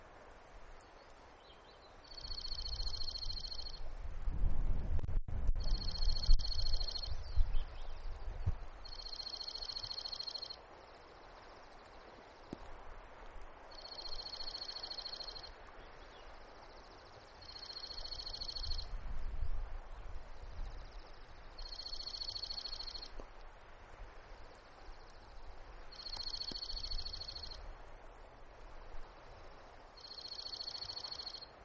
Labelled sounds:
Dark-eyed Junco (Junco hyemalis)
- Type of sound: song
- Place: Walker Lake Swan Island, Alaska, United States
- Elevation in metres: 218
- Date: 2014-06-12